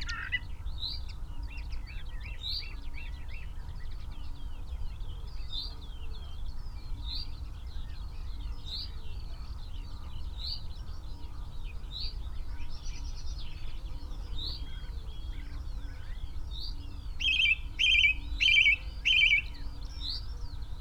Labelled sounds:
Song Thrush (Turdus philomelos)
- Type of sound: song